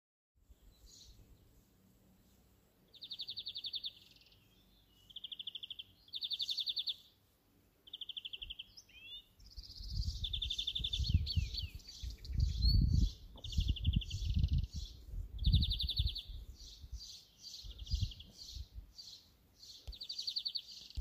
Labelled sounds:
European Greenfinch (Chloris chloris)
- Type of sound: song
- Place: San Giovanni in Fiore, Provincia di Cosenza, Calabria, Italy
- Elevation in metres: 1100
- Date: 2019-06-09 14:00